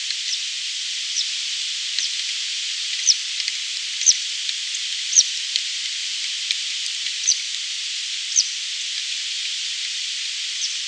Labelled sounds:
Citrine Wagtail (Motacilla citreola)
- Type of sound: call, flight call
- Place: Baikal Ringing Station, Tankhoy, Irkutsk, Russian Federation
- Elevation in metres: 440
- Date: 2018-05-16 09:25